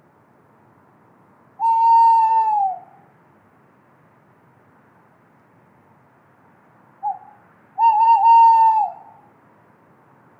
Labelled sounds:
Tawny Owl (Strix aluco)